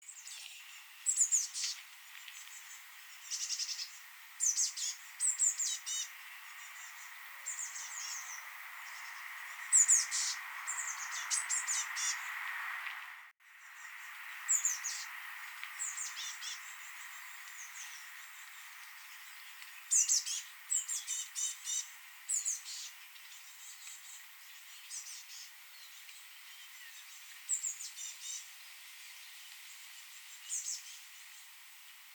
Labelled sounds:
Eurasian Blue Tit (Cyanistes caeruleus)
- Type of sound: call
- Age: juvenile
- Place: Mława (near Mlawa), Mława County, Masovian Voivodeship, Poland
- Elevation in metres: 140
- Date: 2013-08-04 10:30
- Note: Young mixed forest on the outskirts of the city. Migrant group juvenile's